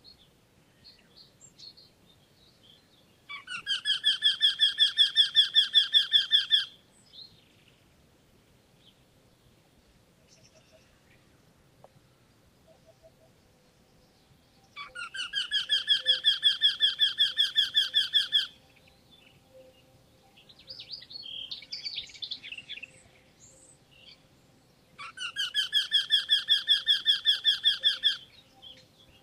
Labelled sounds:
Eurasian Wryneck (Jynx torquilla)
- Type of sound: song